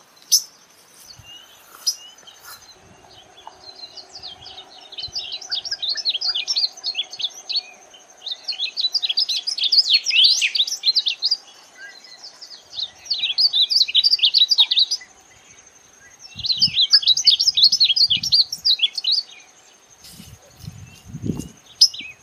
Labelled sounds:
Glaucous-blue Grosbeak (Cyanoloxia glaucocaerulea)
- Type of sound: call, song
- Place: Parque Estadual do Esphinillo Barra do Quaraí, Brazil
- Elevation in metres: 70
- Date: 2021-11-03 11:14